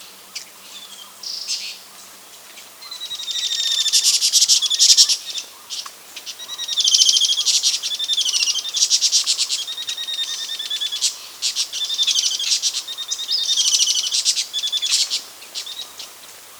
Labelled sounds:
Yunnan Fulvetta (Alcippe fratercula)
- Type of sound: call
- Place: Doi Inthanon National Park (near Tambon Tha Pha), Amphoe Mae Chaem, Chang Wat Chiang Mai, Thailand
- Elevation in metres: 1700
- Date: 1986-01-27 13:00
- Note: Small flock in lower storey of forest, along Mae Chaem Road